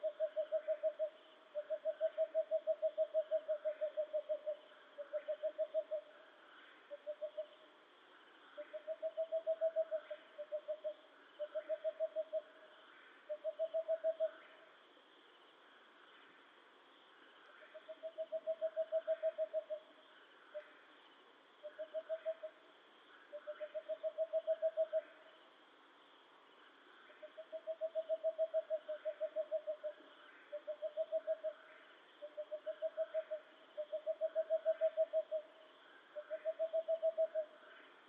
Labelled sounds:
Whiskered Screech Owl (Megascops trichopsis)
- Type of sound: song